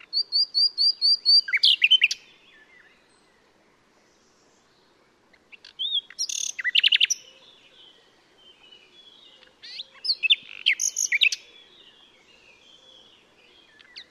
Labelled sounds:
Common Nightingale (Luscinia megarhynchos)
- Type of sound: song